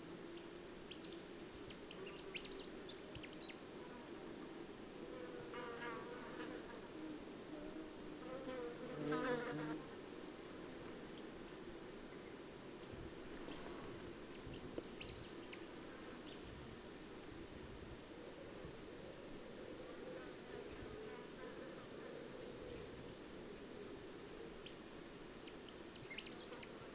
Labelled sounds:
Hazel Grouse (Tetrastes bonasia)